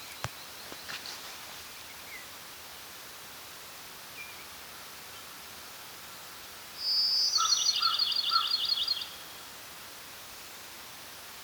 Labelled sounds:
Bachman's Sparrow (Peucaea aestivalis)
- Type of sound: song
- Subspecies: aestivalis
- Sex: male
- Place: Avon Park Air Force Range, Highlands County, Florida, United States
- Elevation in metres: 20
- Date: 2017-05-11 08:30
- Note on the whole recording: Natural vocalizations Recorded using Nokia Lumia 635 with Audio Recorder HiFi app; edited with Audacity: high-pass filter, noise reduction, and volume amplification Pine plantation/scrub palmetto habitat, clear skies, no wind, 27°C